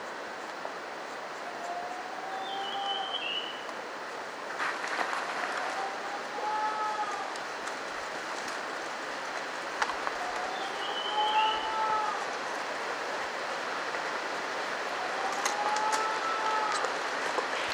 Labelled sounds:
Blyth's Tragopan (Tragopan blythii)
- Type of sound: song
- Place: Bompu Camp Eagles Nest at 1950 m, India
- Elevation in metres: 2000
- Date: 2017-03-06 17:30
- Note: One distant bird on forest slope above its roost in dense bamboo. above Bompu Camp